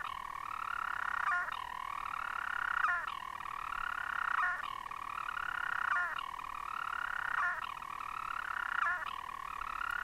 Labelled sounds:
European Storm Petrel (Hydrobates pelagicus)
- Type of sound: song